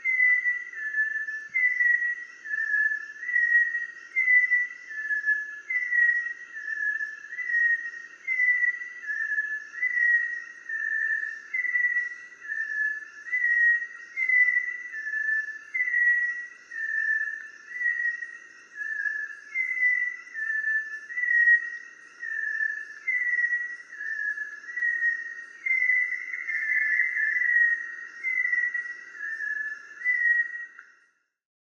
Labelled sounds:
White-necked Thrush (Turdus albicollis)
- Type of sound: song